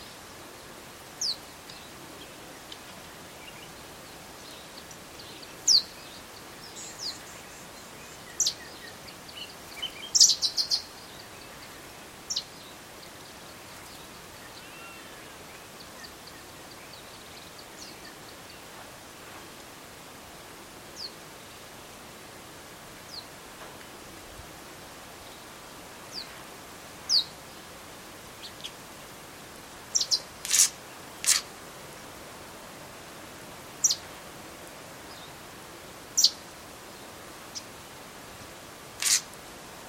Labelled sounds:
Rock Martin (Ptyonoprogne fuligula)
- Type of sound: call
- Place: Patatsfontein, Montagu, Western Cape, South Africa
- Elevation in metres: 540
- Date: 2013-10-03 17:09
- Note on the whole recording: Pair calling and dive-bombing cat who was lurking under the nest. Dive-bombing includes screechy shouts, wing-snapping and bill-snapping, and is very effective in seeing off felines